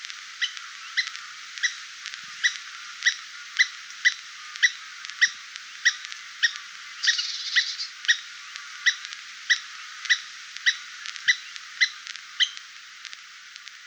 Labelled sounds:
Water Rail (Rallus aquaticus)
- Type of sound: call